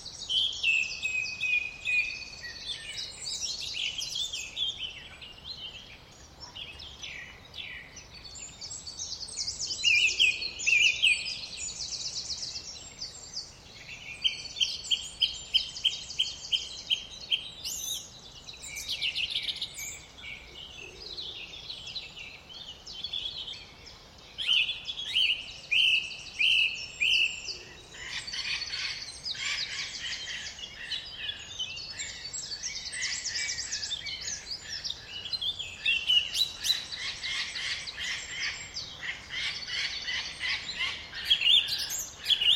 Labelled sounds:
Song Thrush (Turdus philomelos)
- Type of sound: song